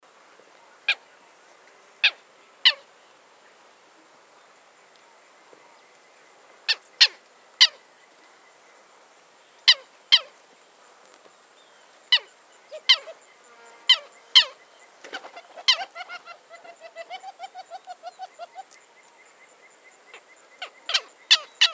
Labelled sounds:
Southern Lapwing (Vanellus chilensis)
- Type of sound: call
- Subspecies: cayennensis
- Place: Reserva Patevaca, Finca Pastora, Arauca, Colombia
- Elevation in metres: 130
- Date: 2022-11-06 08:47